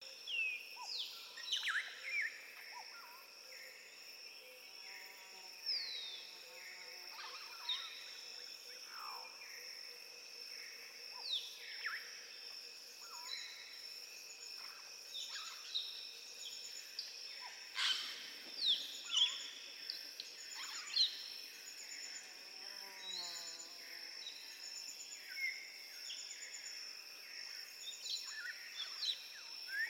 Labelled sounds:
Grey Parrot (Psittacus erithacus)
- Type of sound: call
- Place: Ntonso, Kwabre East, Ashanti Region, Ghana
- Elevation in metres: 340
- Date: 2023-01-09 08:00